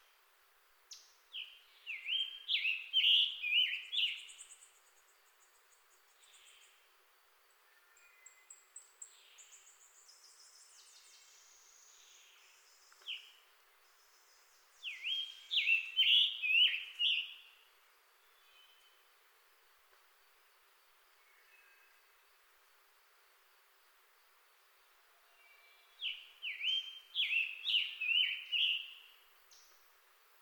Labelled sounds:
Scarlet Tanager (Piranga olivacea)
- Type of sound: song
- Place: Sewanee, Franklin County, Tennessee, United States
- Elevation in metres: 580
- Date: 2007-06-01 19:21